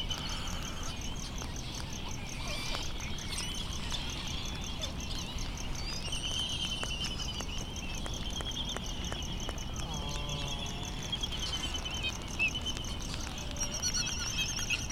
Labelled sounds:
Laysan Albatross (Phoebastria immutabilis)